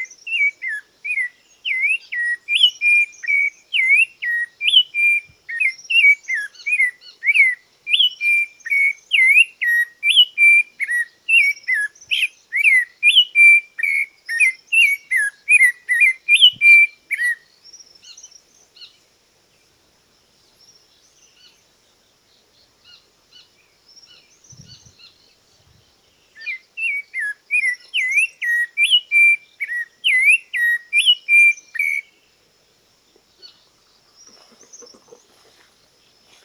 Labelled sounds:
Rufous-bellied Thrush (Turdus rufiventris)
- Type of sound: song